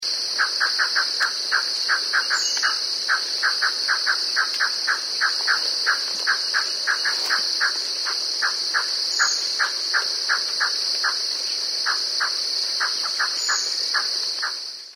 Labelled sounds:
White-shouldered Antshrike (Thamnophilus aethiops)
- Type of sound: call
- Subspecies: punctuliger
- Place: Brazil Borba, Amazonas, Brazil
- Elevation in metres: 30
- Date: 2004-08-11 11:24